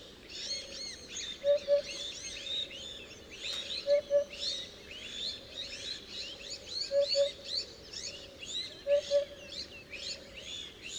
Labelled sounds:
Eurasian Hoopoe (Upupa epops)
- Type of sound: song